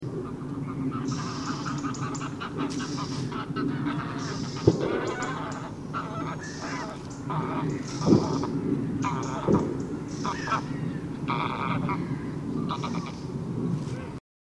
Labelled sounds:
Greylag Goose (Anser anser)
- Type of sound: call
- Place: Birieux, La Dombes, Ain, France
- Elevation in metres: 280
- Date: 2018-09-29 07:30